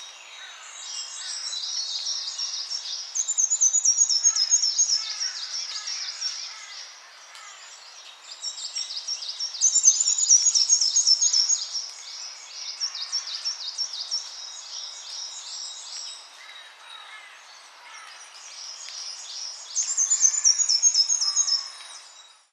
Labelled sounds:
Great Tit (Parus major)
- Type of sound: song